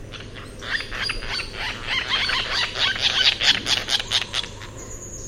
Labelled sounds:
White Tern (Gygis alba)
- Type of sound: call
- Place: La Digue, La Digue, Seychelles
- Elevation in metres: 20
- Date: 2017-10-25 14:30